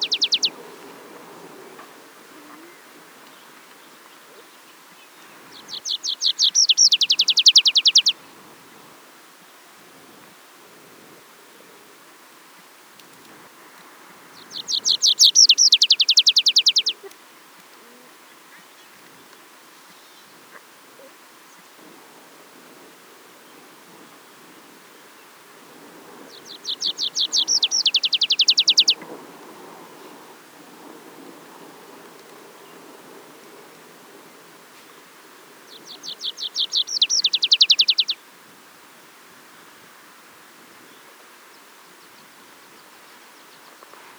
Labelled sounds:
Tree Pipit (Anthus trivialis)
- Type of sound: song